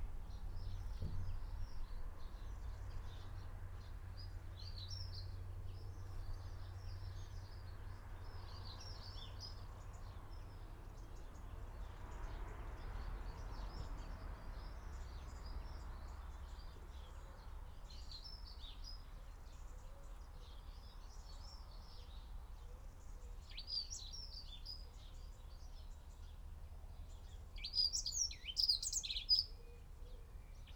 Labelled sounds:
Dunnock (Prunella modularis)